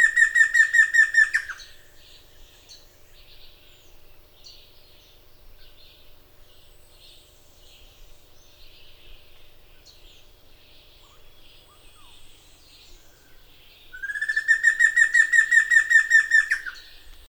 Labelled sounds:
Giant Antshrike (Batara cinerea)
- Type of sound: song